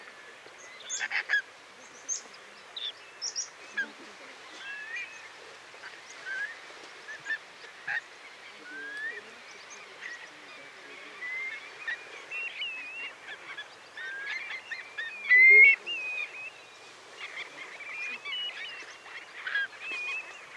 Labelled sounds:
Eurasian Curlew (Numenius arquata)
- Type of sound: flight call, husky chatter, raspy calls
- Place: Saint-Quentin-en-Tourmont, Somme, Hauts-de-France, France
- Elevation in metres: 10
- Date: 2020-10-17 07:30